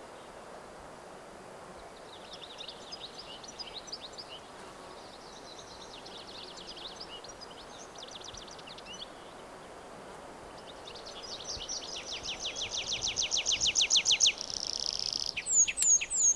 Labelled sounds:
Tree Pipit (Anthus trivialis)
- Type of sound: song